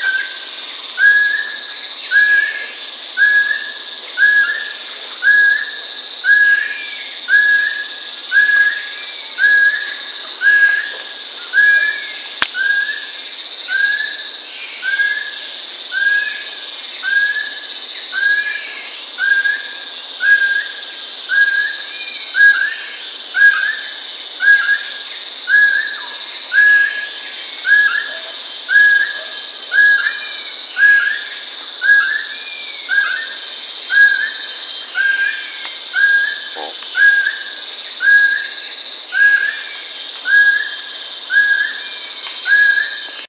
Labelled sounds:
Rufous-collared Kingfisher (Actenoides concretus)
- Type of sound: song